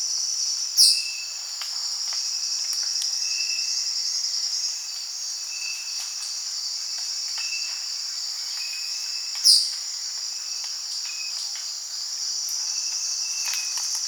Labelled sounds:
American Pygmy Kingfisher (Chloroceryle aenea)
- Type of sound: call